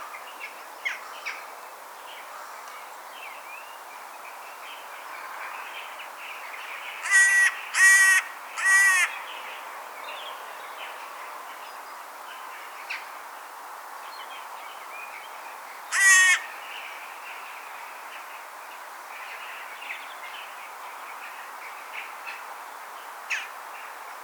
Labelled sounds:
Carrion Crow (Corvus corone)
- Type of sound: call